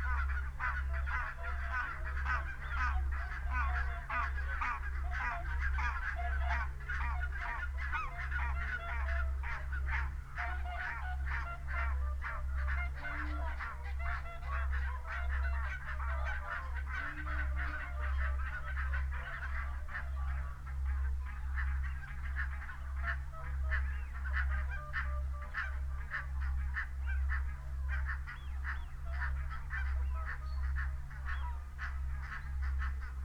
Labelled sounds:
Barnacle Goose (Branta leucopsis)